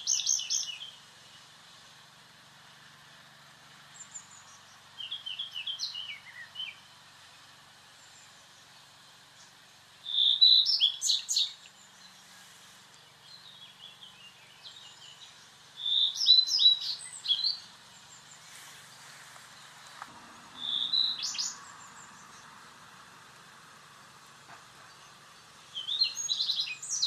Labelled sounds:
Common Redstart (Phoenicurus phoenicurus)
- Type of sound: song